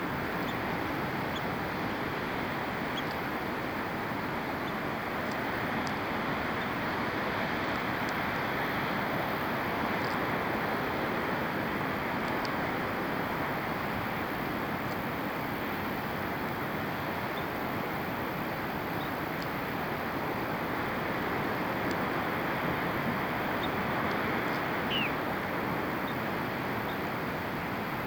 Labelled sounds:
Arctic Tern (Sterna paradisaea)